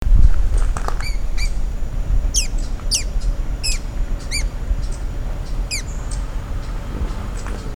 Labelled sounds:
Blue-chested Hummingbird (Polyerata amabilis)
- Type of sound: call
- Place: Canopy Tower, Panama
- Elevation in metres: 240
- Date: 2007-11-17